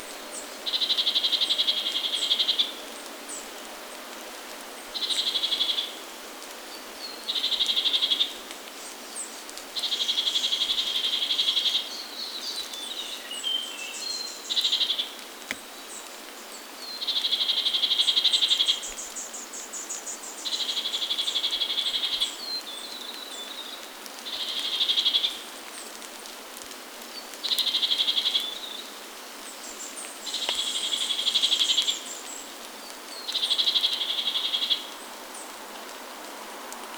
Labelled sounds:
Yellow-crowned Parakeet (Cyanoramphus auriceps)
- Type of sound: call
- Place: Mount Aspiring National Park, Westland District, West Coast, New Zealand
- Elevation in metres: 600
- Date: 2014-01-05 09:00